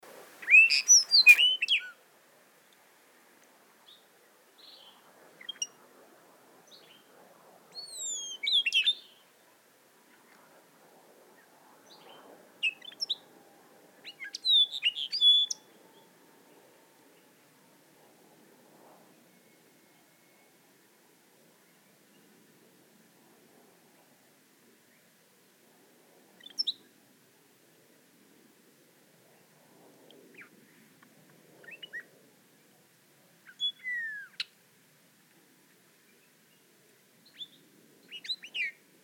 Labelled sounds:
Arabian Golden-winged Grosbeak (Rhynchostruthus percivali)
- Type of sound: song
- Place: Al Bahah, Al Mandaq, Al Bahah Province, Saudi Arabia
- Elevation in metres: 2100
- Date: 2021-11-29 10:40